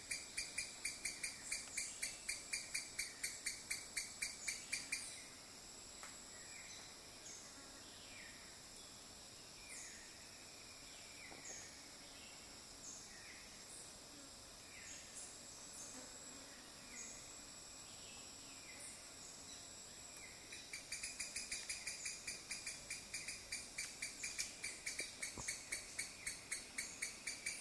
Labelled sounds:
Helmeted Pygmy Tyrant (Lophotriccus galeatus)
- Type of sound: song